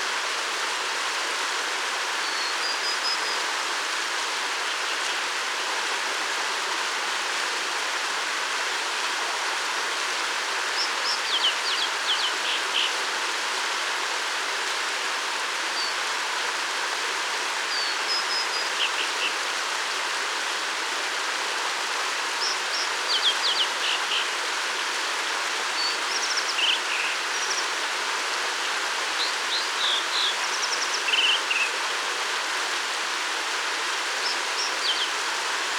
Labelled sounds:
Brown Dipper (Cinclus pallasii)
- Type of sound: song